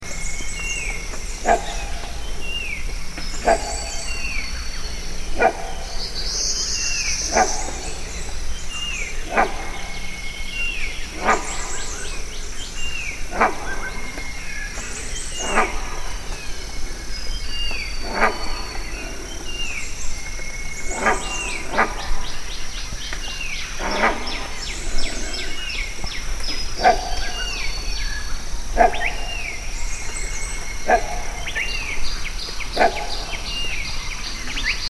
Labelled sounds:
Great Hornbill (Buceros bicornis)
- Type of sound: Song
- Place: s, Bhutan
- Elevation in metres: 1550
- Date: 2011-08-04 10:43